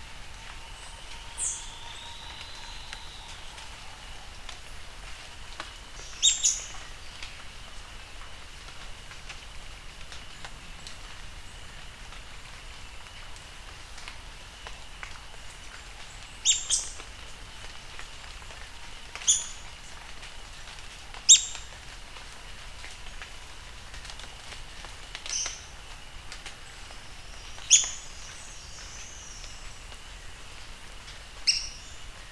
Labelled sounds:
Montane Foliage-gleaner (Anabacerthia striaticollis)
- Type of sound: call